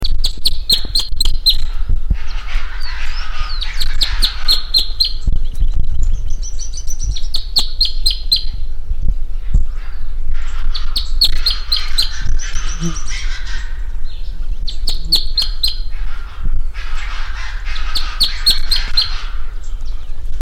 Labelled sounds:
Chaco Earthcreeper (Tarphonomus certhioides)
- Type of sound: song
- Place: 18km northeast of JV Gonzales, Salta, Argentina
- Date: 2004-11-21 7:00